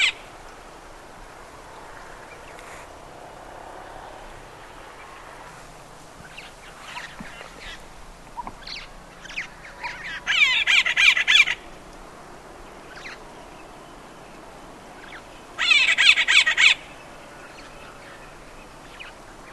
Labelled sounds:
Black-lored Babbler (Turdoides sharpei)
- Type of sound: call